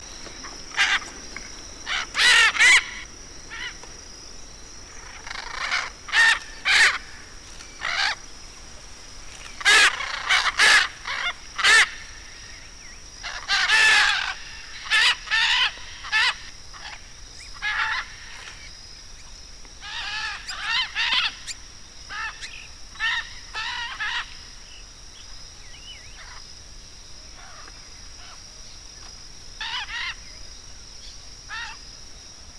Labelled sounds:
Military Macaw (Ara militaris)
- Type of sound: call
- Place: Finca Monteverde at Olinda II, Merida, Venezuela
- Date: 2000-07-26 17:00
- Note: ID certainty 100%. (Archiv. tape 113 side A track 16 seq. B)